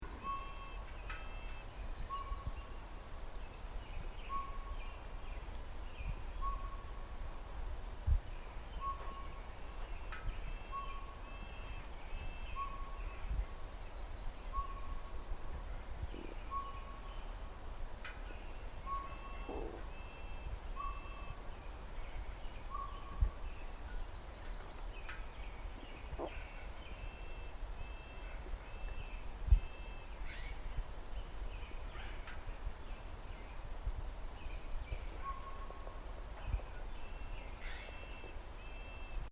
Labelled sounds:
Northern Pygmy Owl (Glaucidium californicum)
- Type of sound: song
- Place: CA-32 west of Forest Ranch, Butte County, California, United States
- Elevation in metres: 702
- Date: 2012-05-13
- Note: Unseen bird. Unsolicited vocalizations